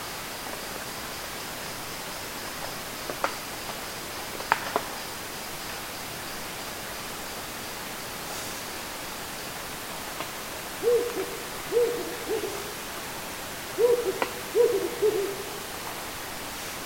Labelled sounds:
African Wood Owl (Strix woodfordii)
- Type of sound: call